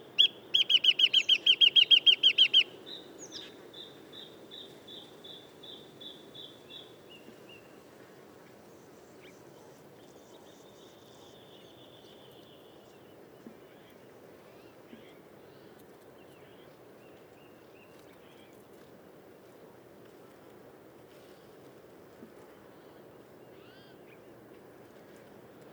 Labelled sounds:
Wrentit (Chamaea fasciata)